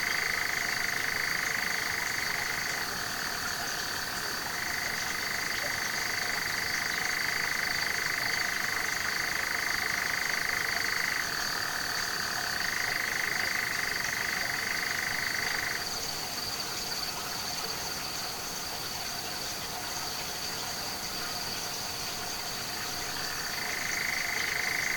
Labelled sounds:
European Nightjar (Caprimulgus europaeus)
- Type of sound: song